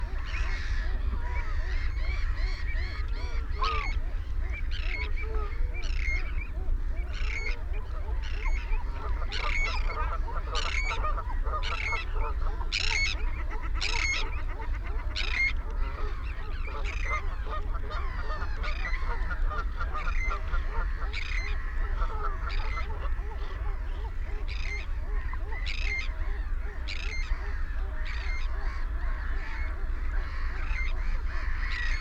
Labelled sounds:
Sandwich Tern (Thalasseus sandvicensis)
- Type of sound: call, flight call
- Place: Suffolk Coastal District, Suffolk, England, United Kingdom
- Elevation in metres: 0
- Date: 2005-04-21 20:20
- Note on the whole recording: Sandwich tern calls ... Belpers lagoon ... RSPB Havergate Island ... not filtered ... parabolic ... background noise ... time edited from longer recording